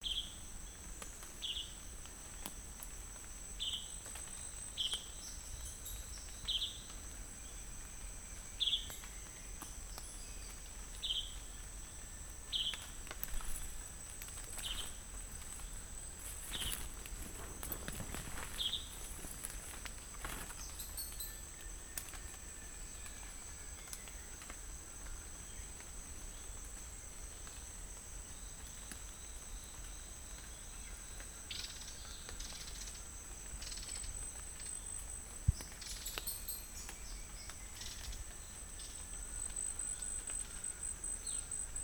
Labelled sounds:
White-breasted Wood Wren (Henicorhina leucosticta)
- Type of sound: call
- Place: Pipeline Road, Soberania National Park, Panama
- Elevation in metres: 70
- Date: 2017-05-06 07:14
- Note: An alternate song and some churring